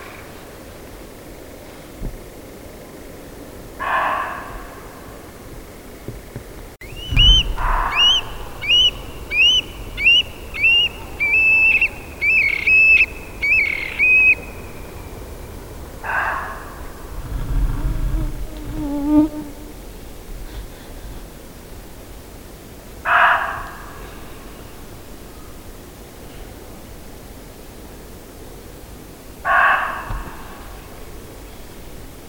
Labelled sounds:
European Nightjar (Caprimulgus europaeus)
- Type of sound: song